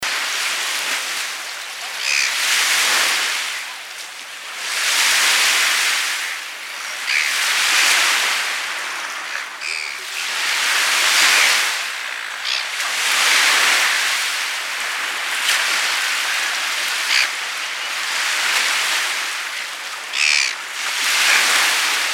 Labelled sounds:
Black-billed Gull (Chroicocephalus bulleri)
- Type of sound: call
- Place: Wanaka, Queenstown Lakes District, Otago, New Zealand
- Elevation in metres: 280
- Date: 2015-11-17 10:00
- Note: Natural vocalizations from several adult individuals along the shore of the lake as tourists threw out food. Wave noise